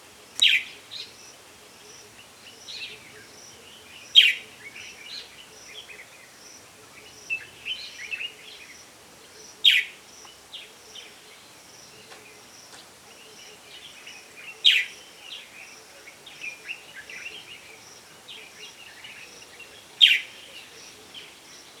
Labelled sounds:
Swahili Sparrow (Passer suahelicus)
- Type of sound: call
- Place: Mara Ngenche Camp, Mara, Narok County, Kenya
- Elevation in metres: 1500
- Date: 2023-10-05 07:05
- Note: Three birds calling in low bush in riverine forest. Same birds as XC835025. Recording amplified and high pass filter applied using Audacity